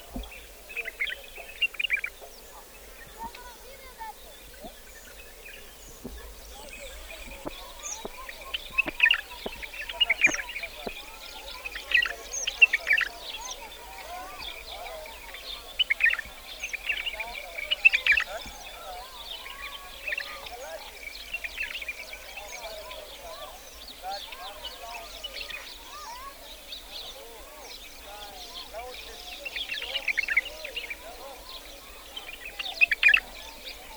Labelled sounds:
White-eared Bulbul (Pycnonotus leucotis)
- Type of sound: call, song
- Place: Surendra (near Shivpuri), Shivpuri, Madhya Pradesh, India
- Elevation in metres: 460